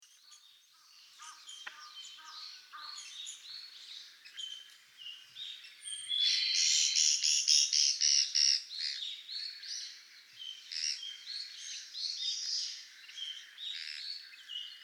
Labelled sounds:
Japanese Pygmy Woodpecker (Yungipicus kizuki)
- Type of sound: call
- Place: Tairo-Ike, Miyakejima, Japan
- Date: 2015-05-21 16:00